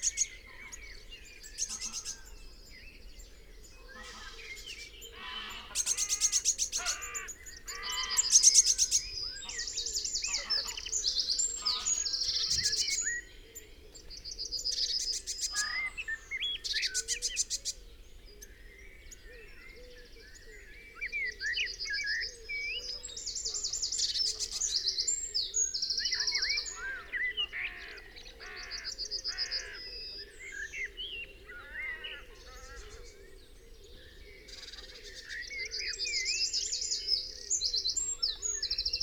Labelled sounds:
Eurasian Blue Tit (Cyanistes caeruleus)
- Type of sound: call